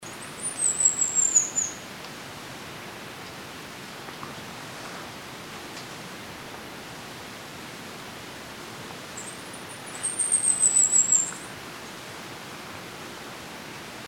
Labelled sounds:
Golden-eyed Flowerpiercer (Diglossa glauca)
- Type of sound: song
- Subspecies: tyrianthina
- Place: Zamora-Chinchipe: Filo de Chumbiriatza, tepui 4.5 km SW Las Orchideas, above "Cabañas Yankuam", Nangaritza Valley, Ecuador
- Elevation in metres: 1550
- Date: 2007-04-08 09:45